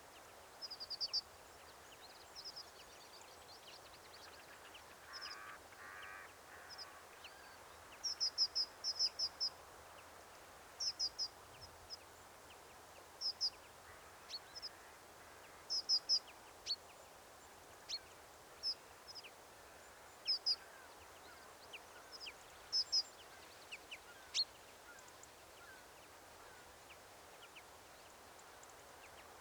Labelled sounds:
Dunnock (Prunella modularis)
- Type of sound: flight call
- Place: Armorique Natural Regional Park (near Ouessant), Finistère, Bretagne, France
- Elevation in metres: 30
- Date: 2018-10-30 09:00